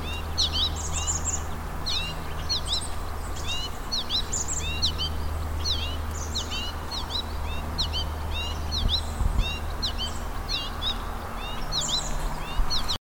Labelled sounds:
American Goldfinch (Spinus tristis)
- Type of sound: call